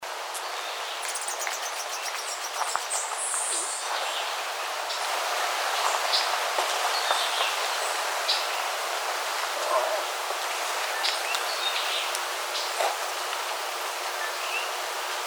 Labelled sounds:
Puerto Rican Emerald (Riccordia maugaeus)
- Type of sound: song
- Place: Maricao Forest, Puerto Rico
- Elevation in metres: 770
- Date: 2009-04-01 10:20
- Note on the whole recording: Natural song a male sitting in some dead branches about 5 m up at edge of clearing. Very quiet, the bird would lean forward, with throat fluffed and visibly moving while vocalizaing